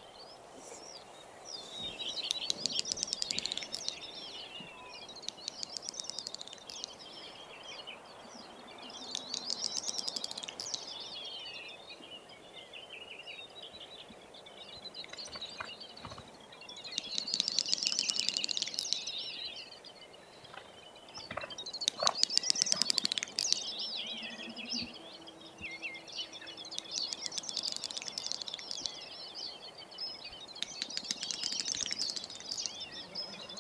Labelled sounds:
Great Snipe (Gallinago media)
- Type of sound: lekking display mail